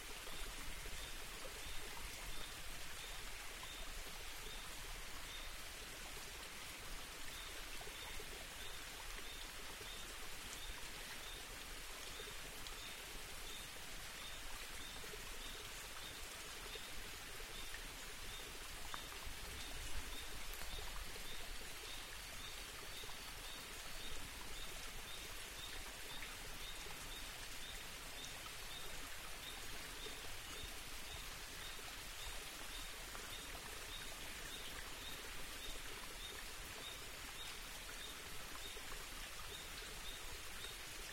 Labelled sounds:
Yellow-headed Manakin (Chloropipo flavicapilla)
- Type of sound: song